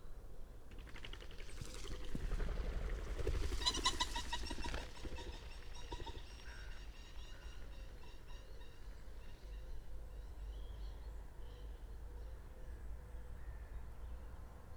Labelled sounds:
Common Pheasant (Phasianus colchicus)
- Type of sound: alarm call, call, flight call
- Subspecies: colchicus
- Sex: male
- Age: adult
- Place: Post Box (near Helperthorpe), North Yorkshire, England, United Kingdom
- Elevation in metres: 80
- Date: 2023-01-28 06:45